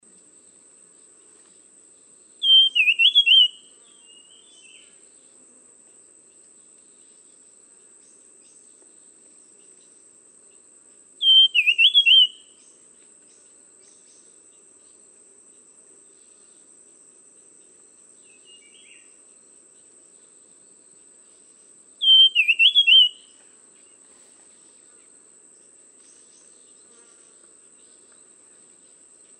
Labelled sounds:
Dusky Fulvetta (Schoeniparus brunneus)
- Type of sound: song
- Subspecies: brunneus
- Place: Liujiao Township, Chiayi County, Taiwan Province, Taiwan
- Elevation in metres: 150
- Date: 2018-05-02 15:00